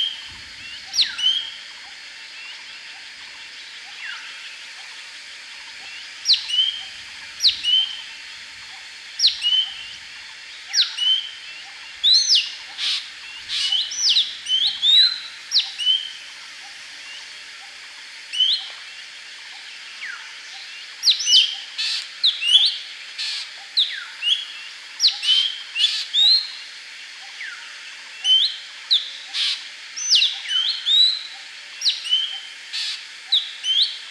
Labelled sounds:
Ashy Drongo (Dicrurus leucophaeus)